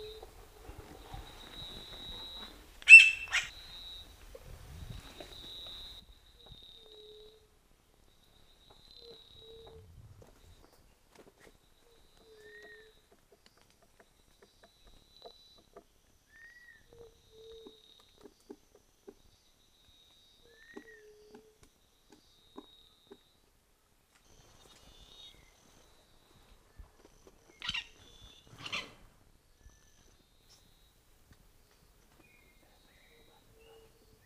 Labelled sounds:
Pale-crested Woodpecker (Celeus lugubris)